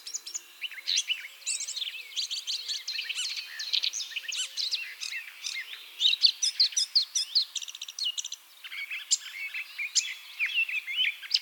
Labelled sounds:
Eurasian Blackcap (Sylvia atricapilla)